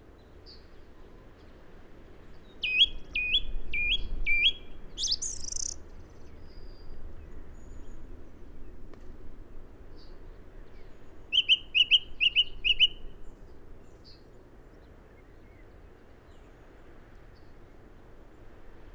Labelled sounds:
Song Thrush (Turdus philomelos)
- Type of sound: song